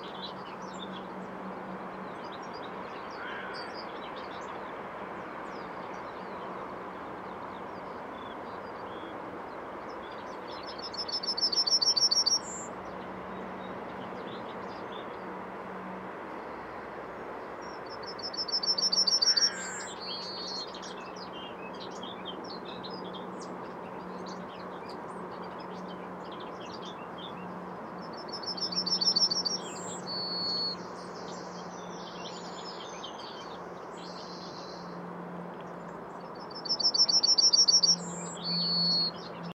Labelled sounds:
Yellowhammer (Emberiza citrinella)
- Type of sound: song